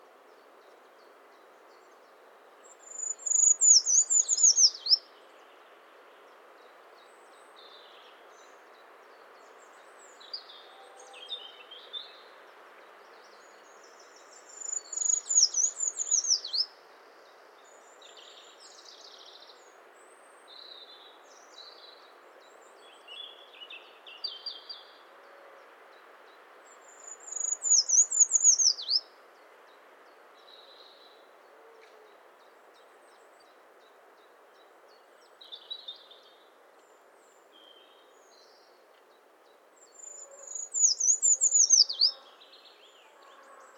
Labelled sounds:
Eurasian Treecreeper (Certhia familiaris)
- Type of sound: song
- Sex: male
- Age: adult
- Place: Ireland (near Sixmilewater), Cork, County Cork, Ireland
- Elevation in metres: 200
- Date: 2021-04-28 15:00